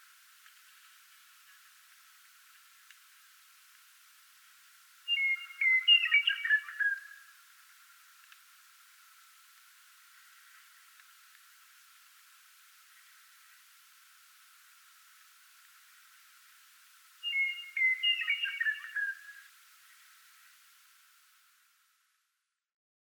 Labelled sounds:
Western Meadowlark (Sturnella neglecta)
- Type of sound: song